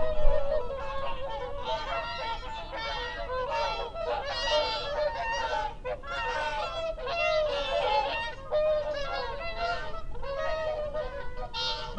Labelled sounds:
Whooper Swan (Cygnus cygnus)